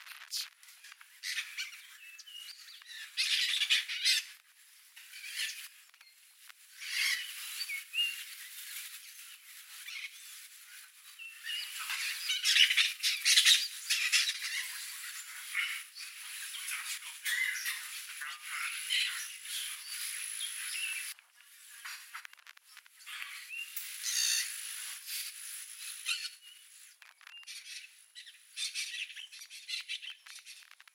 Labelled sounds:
Brown-throated Parakeet (Eupsittula pertinax)
- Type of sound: call
- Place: Mahaica River, Guyana
- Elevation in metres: 0
- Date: 2020-01-20 07:30